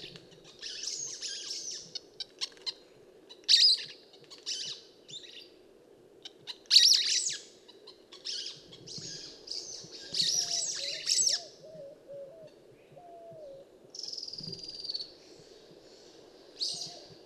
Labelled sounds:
Sulphur-bellied Flycatcher (Myiodynastes luteiventris)
- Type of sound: call